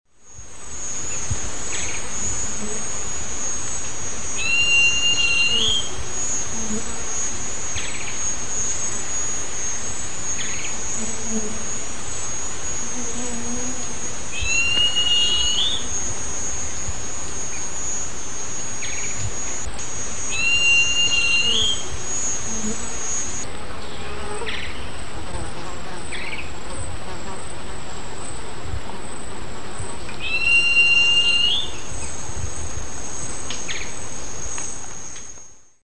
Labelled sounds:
White-masked Antbird (Pithys castaneus)
- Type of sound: song
- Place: Loreto: right (w) bank Río Morona, ca. 54 km NNW of mouth of river, Peru
- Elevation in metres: 140
- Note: Moore et al. 2013: Bird Sounds of Ecuador DVD At an antswarm. Edited